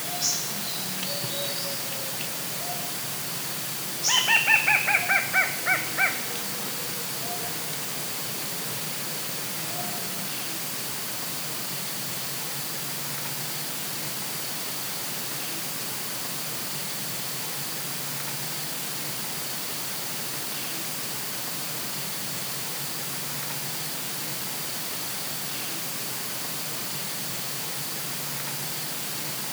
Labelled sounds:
Spot-tailed Sparrowhawk (Accipiter trinotatus)
- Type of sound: song